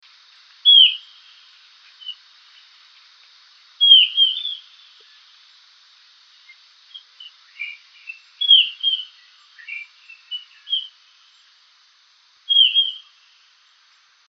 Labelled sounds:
Biak White-eye (Zosterops mysorensis)
- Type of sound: call
- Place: Biak Island, Indonesia
- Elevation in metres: 30
- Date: 2009-07-20